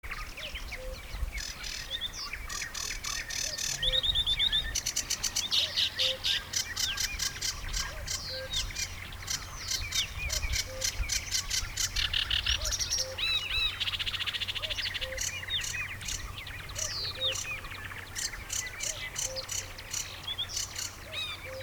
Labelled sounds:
Sedge Warbler (Acrocephalus schoenobaenus)
- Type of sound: song
- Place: Poretskiy rayon, Chuvashia, Russian Federation
- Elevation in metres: 80
- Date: 2016-05-17 01:00